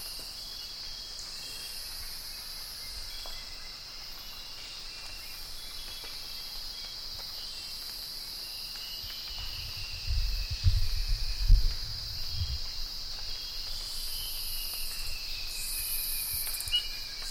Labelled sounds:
Strong-billed Woodcreeper (Xiphocolaptes promeropirhynchus)
- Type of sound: song